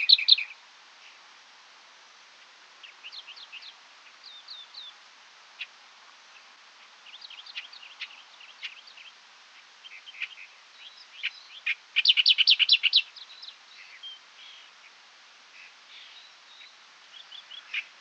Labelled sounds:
Australian Reed Warbler (Acrocephalus australis)
- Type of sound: song